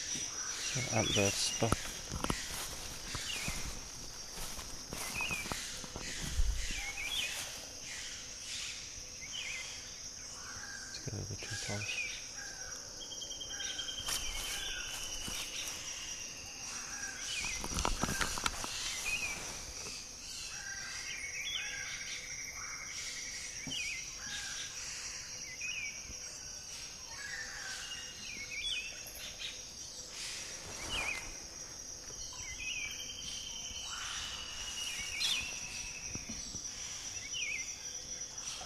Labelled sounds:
Buff-throated Saltator (Saltator maximus)
- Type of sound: song